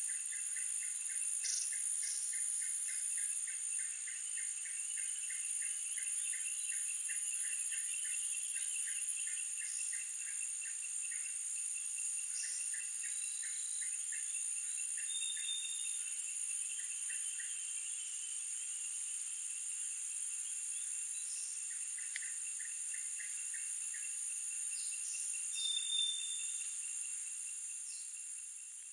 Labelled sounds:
Green Hylia (Hylia prasina)